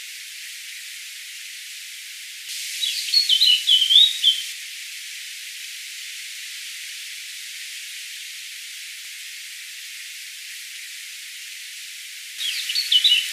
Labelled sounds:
Eurasian Blackcap (Sylvia atricapilla)
- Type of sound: song
- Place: Portel-des-Corbières, Aude, Languedoc-Roussillon, France
- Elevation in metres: 50
- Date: 2013-06-05 16:00
- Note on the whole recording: In an undergrowth at the edge of a brook. Probably a Sylvia. But which one? Thank you to Volker Arnold, Jb and Michel Reglade for their help to the determination